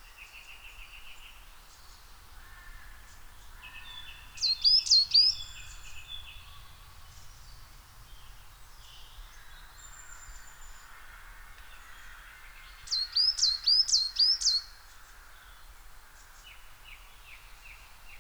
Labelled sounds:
Coal Tit (Periparus ater)
- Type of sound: song